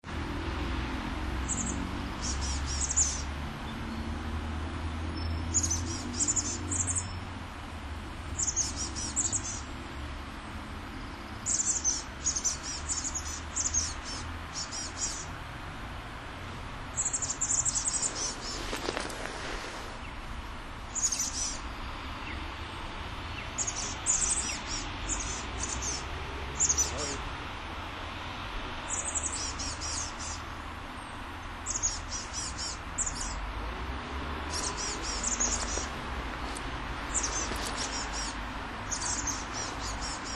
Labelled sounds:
Chestnut-backed Chickadee (Poecile rufescens)
- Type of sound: call
- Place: Camosun College Lansdowne, Victoria, British Columbia, Canada
- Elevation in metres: 50
- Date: 2012-03-23 14:00
- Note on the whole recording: Agitated birds